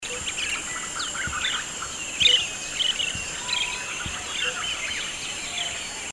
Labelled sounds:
White-throated Bee-eater (Merops albicollis)
- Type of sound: Call, flight call
- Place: Mankon Sacred Forest, Mankon, Cameroon
- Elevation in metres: 1300
- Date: 2012-04-03